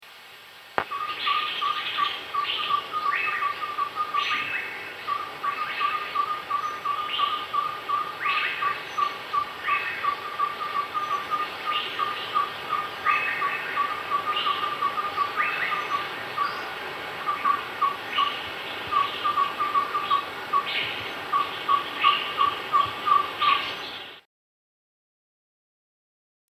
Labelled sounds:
Grey-faced Tit-Babbler (Mixornis kelleyi)
- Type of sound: ? song
- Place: Vietnam